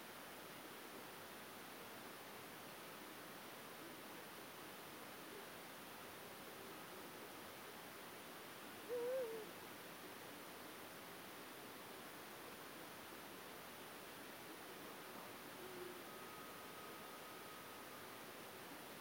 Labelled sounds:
Eurasian Eagle-Owl (Bubo bubo)
- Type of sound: song